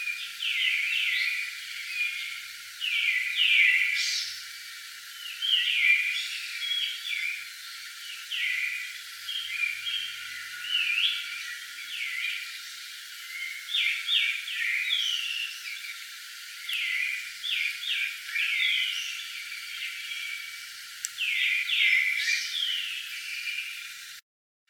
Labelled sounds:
Great Thrush (Turdus fuscater)
- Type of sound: song